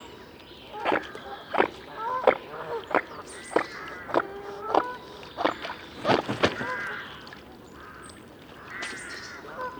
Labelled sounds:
Mute Swan (Cygnus olor)
- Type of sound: call
- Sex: male
- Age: adult
- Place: near Capheaton, Northumberland, England, United Kingdom
- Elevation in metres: 190
- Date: 2013-03-17 09:00
- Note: series of calls ending in wingflap, lone individual